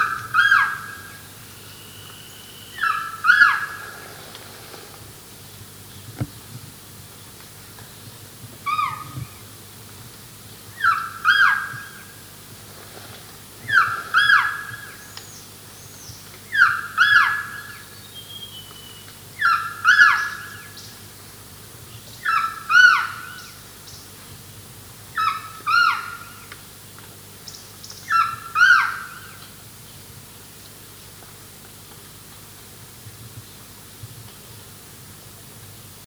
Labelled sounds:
Crested Quetzal (Pharomachrus antisianus)
- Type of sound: song